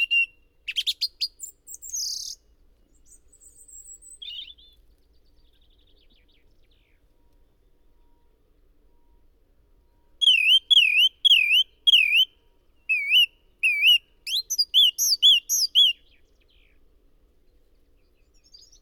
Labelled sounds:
Song Thrush (Turdus philomelos)
- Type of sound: song